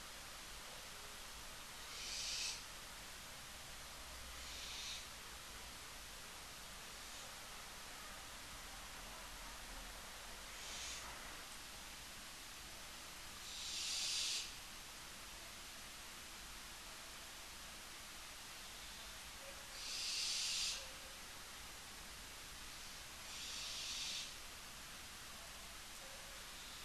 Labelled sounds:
Western Barn Owl (Tyto alba)
- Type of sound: begging call